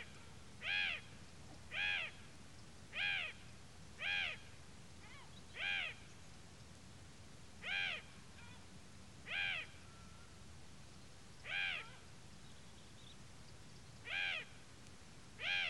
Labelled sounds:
Northern Raven (Corvus corax)
- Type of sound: call